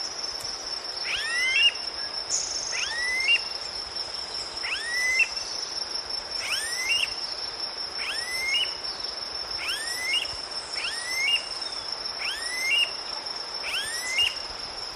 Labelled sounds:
Smooth-billed Ani (Crotophaga ani)
- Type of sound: call